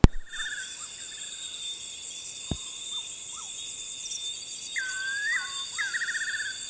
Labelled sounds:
Black-shouldered Nightjar (Caprimulgus nigriscapularis)
- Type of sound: song
- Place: Shai Hills Reserve, Ghana
- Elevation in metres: 30
- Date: 2021-11-13 21:00